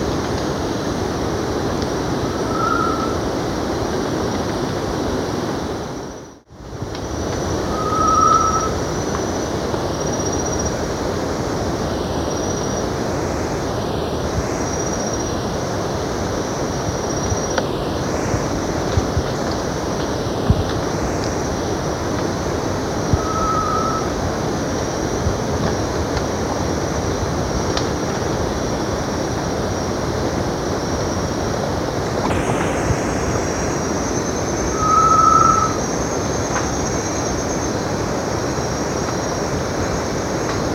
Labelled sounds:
Grey Tinamou (Tinamus tao)
- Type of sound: female song